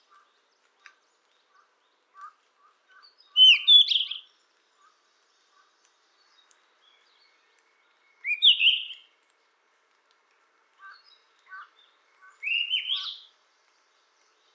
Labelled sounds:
Yellow-rumped Flycatcher (Ficedula zanthopygia)
- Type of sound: song